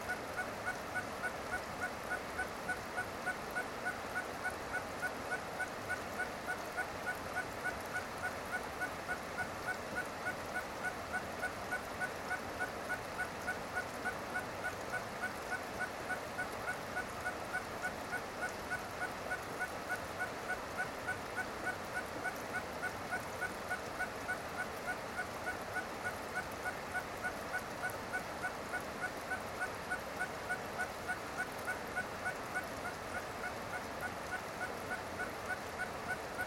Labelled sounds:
Large-footed Tapaculo (Scytalopus macropus)
- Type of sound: song